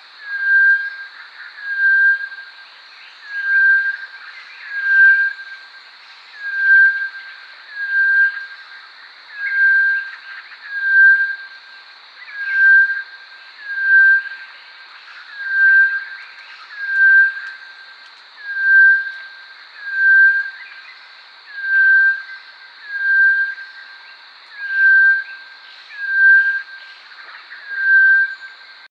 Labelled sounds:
East Coast Boubou (Laniarius sublacteus)
- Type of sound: song